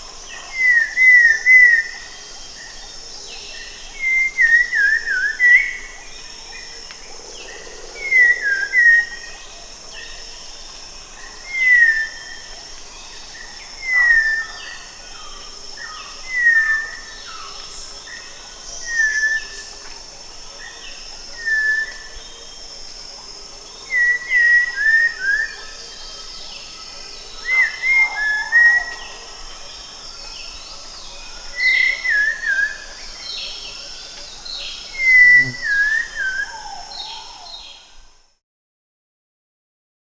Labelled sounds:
Rufous-tailed Shama (Copsychus pyrropygus)
- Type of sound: song